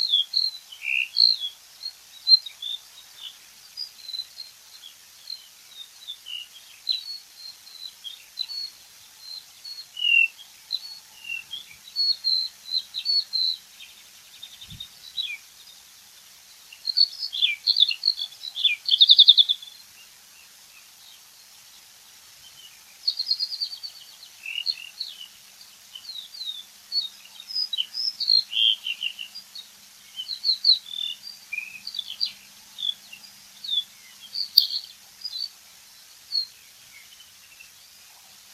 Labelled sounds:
Eurasian Skylark (Alauda arvensis)
- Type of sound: song